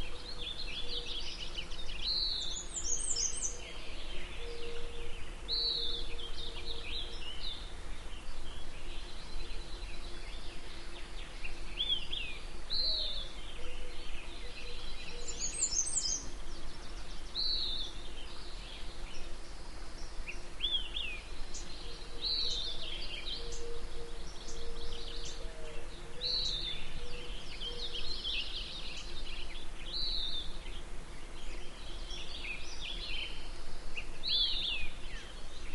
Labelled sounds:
American Redstart (Setophaga ruticilla)
- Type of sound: song